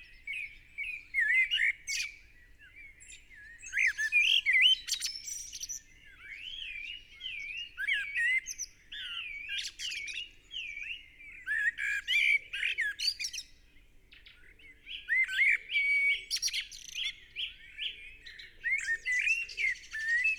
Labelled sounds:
Common Blackbird (Turdus merula)
- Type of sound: song